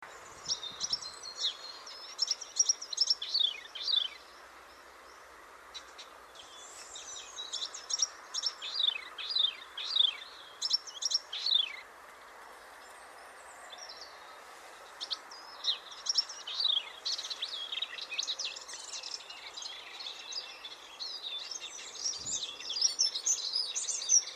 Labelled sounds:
Melodious Warbler (Hippolais polyglotta)
- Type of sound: imitation, song
- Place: Sete Fontes, São Victor (near Braga) Braga, Portugal
- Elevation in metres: 220
- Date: 2020-05-18 10:47